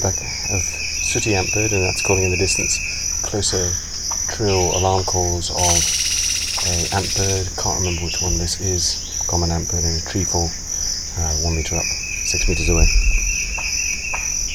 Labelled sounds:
Sooty Antbird (Percnostola fortis)
- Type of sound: ? song